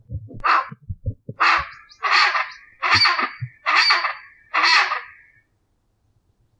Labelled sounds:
Blue Eared Pheasant (Crossoptilon auritum)
- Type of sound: call
- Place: Kambula Forest, Huangnan Zangzuzizhizhou, Qinghai Sheng, China
- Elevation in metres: 2900
- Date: 2016-06-05 17:00